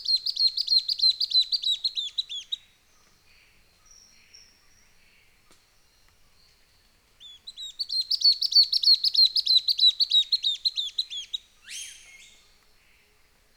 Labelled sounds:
Spot-backed Antbird (Hylophylax naevius)
- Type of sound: song